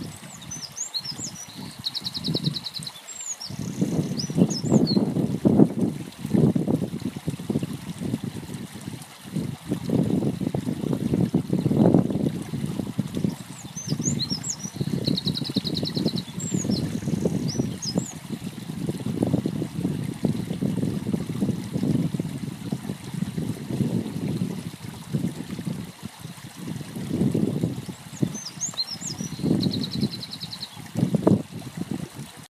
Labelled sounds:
Eurasian Wren (Troglodytes troglodytes)
- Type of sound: song